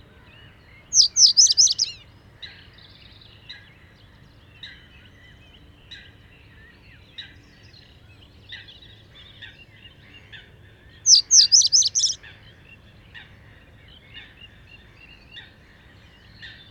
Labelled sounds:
Common Reed Bunting (Emberiza schoeniclus)
- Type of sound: song